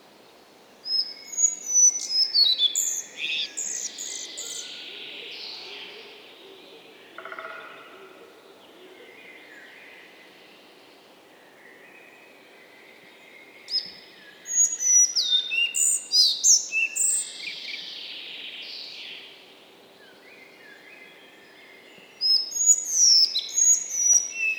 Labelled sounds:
Collared Flycatcher (Ficedula albicollis)
- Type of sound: song